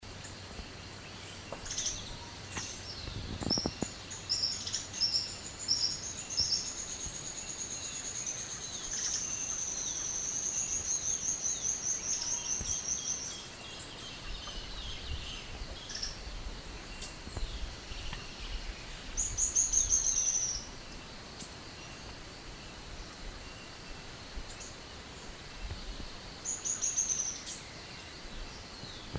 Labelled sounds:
Ash-browed Spinetail (Cranioleuca curtata)
- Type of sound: song
- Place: San Luis de Gaceno_Cuchilla de San Agustin, Colombia
- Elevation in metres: 1200